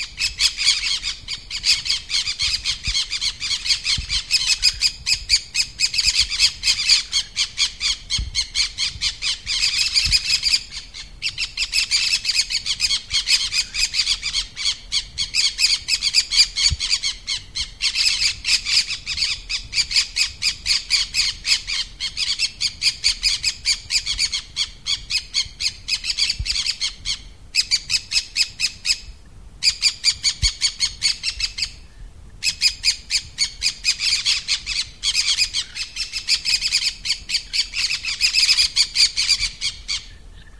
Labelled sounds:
Green-cheeked Parakeet (Pyrrhura molinae)
- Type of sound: call